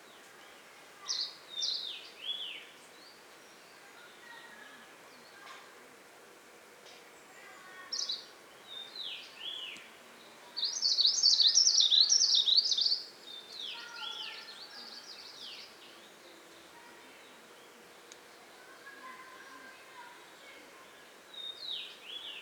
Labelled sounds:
Two-barred Warbler (Phylloscopus plumbeitarsus)
- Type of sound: song